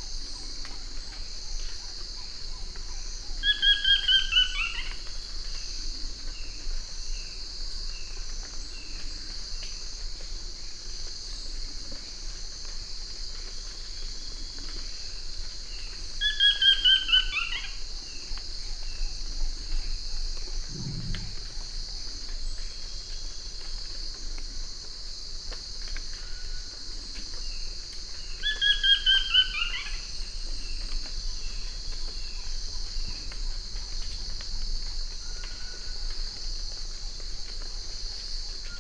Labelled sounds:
Buff-throated Foliage-gleaner (Automolus ochrolaemus)
- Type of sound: song